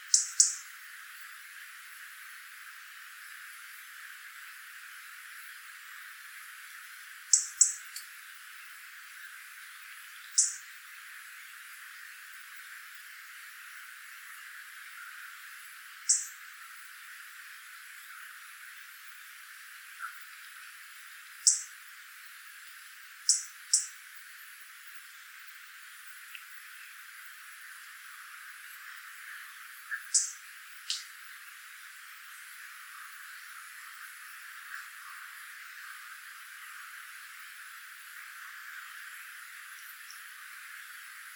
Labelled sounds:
European Robin (Erithacus rubecula)
- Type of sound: call